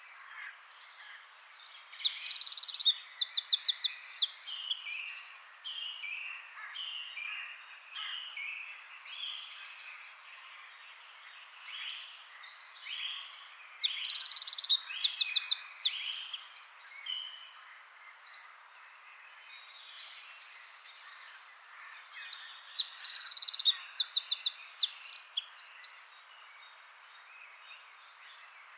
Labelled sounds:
Eurasian Wren (Troglodytes troglodytes)
- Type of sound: song
- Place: Kudowa-Zdrój, Powiat kłodzki, Dolnośląskie, Poland
- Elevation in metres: 380
- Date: 2020-03-05 5:50